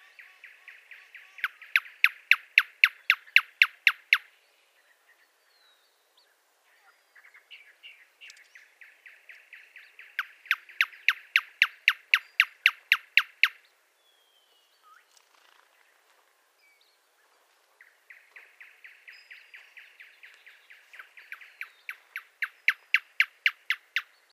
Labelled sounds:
Elegant Crescentchest (Melanopareia elegans)
- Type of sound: song